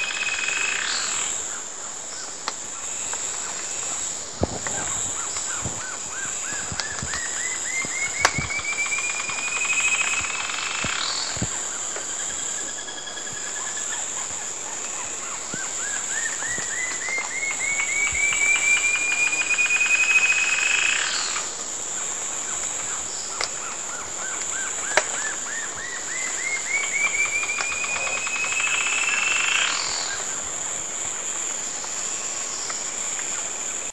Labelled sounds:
Blue-necked Jacamar (Galbula cyanicollis)
- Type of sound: song